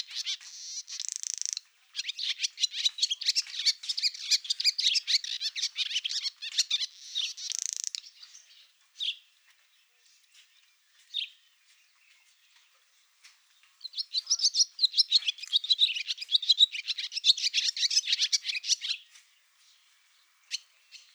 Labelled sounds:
Barn Swallow (Hirundo rustica)
- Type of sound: song